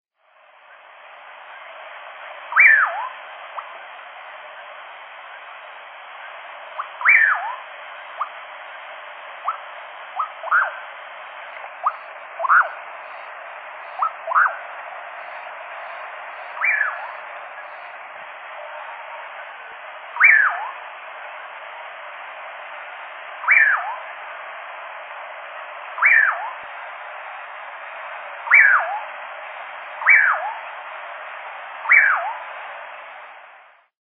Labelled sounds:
Pauraque (Nyctidromus albicollis)
- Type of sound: song
- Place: Buena Vista, Santa Cruz, Bolivia
- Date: 1998-10-09